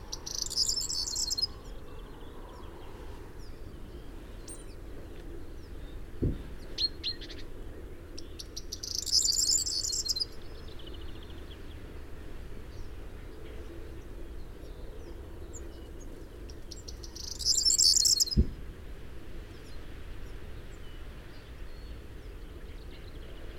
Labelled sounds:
Corn Bunting (Emberiza calandra)
- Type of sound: song